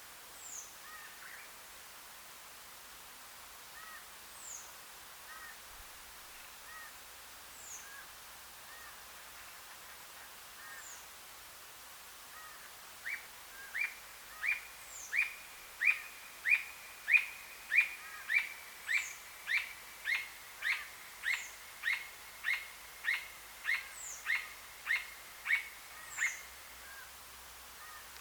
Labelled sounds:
Squirrel Cuckoo (Piaya cayana)
- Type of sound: song